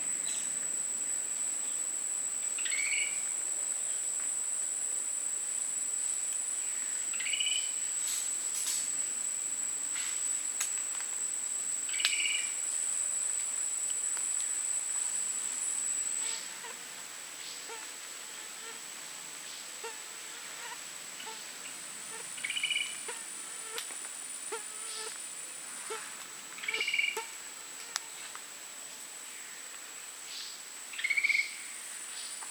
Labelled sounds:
Zimmer's Tody-Tyrant (Hemitriccus minimus)
- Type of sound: song